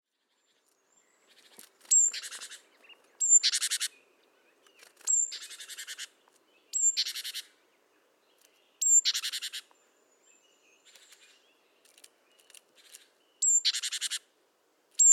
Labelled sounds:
Great Tit (Parus major)
- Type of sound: call
- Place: Måsalycke Mosse, Stenvägen, S:t Olof, Simrishamns kommun, Sweden
- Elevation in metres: 120
- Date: 2024-03-20 14:00